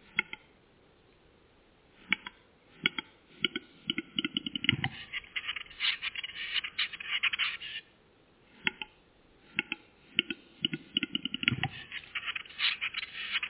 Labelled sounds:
Western Capercaillie (Tetrao urogallus)
- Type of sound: song